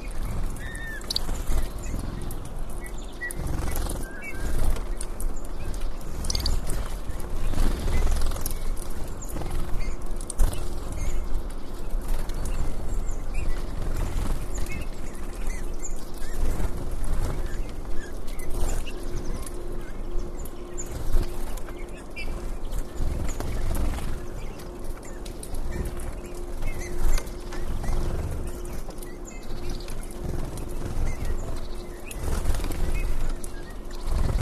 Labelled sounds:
Eurasian Bullfinch (Pyrrhula pyrrhula)
- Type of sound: call